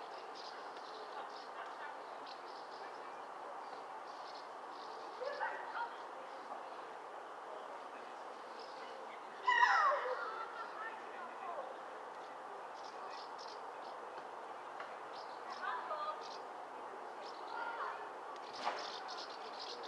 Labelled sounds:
Common House Martin (Delichon urbicum)
- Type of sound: flight call